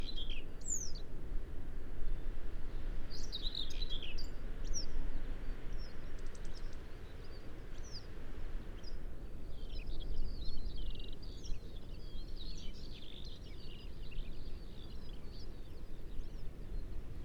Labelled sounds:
Western Yellow Wagtail (Motacilla flava)
- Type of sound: call, flight call
- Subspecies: flavissima
- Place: Ryedale District (near West Heslerton), North Yorkshire, England, United Kingdom
- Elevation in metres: 160
- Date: 2020-05-18 08:07